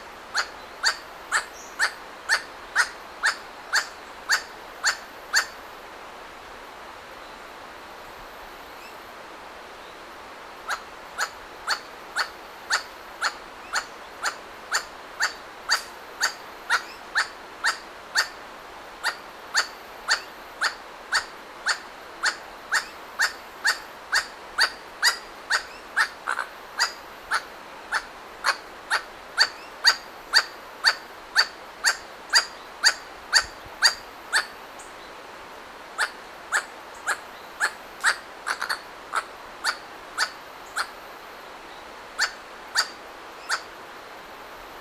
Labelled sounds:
Black-throated Toucanet (Aulacorhynchus atrogularis)
- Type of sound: call